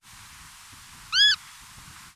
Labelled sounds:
Slender-billed Miner (Geositta tenuirostris)